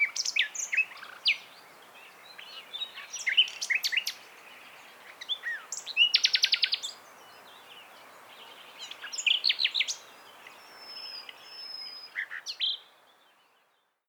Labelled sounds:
Common Nightingale (Luscinia megarhynchos)
- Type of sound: song